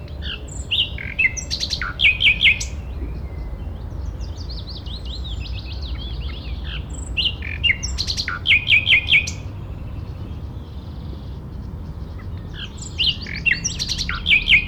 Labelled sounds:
Common Nightingale (Luscinia megarhynchos)
- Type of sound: song